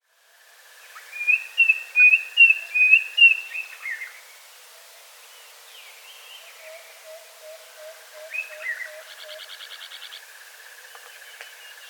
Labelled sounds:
Klaas's Cuckoo (Chrysococcyx klaas)
- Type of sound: call
- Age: adult
- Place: City of Matlosana (near Klerksdorp), Southern DC, North West, South Africa
- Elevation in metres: 1400
- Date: 2021-10-17 05:00
- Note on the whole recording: Bird calling at wooded entrance to reserve